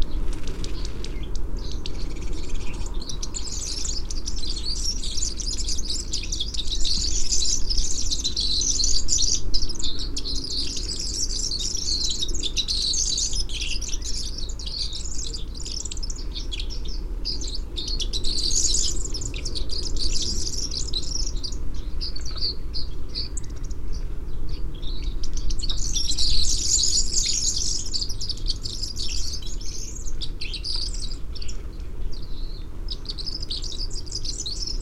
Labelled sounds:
Corn Bunting (Emberiza calandra)